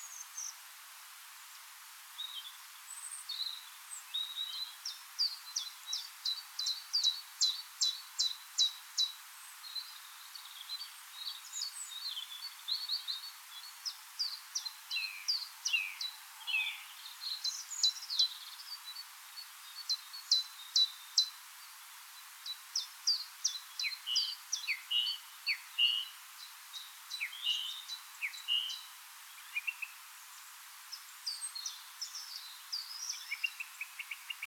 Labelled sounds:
Common Chiffchaff (Phylloscopus collybita)